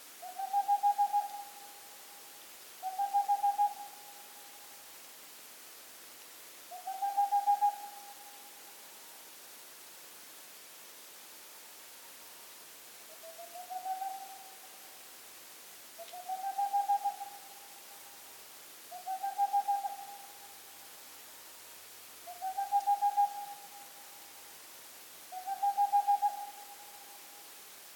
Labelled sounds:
Boreal Owl (Aegolius funereus)
- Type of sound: song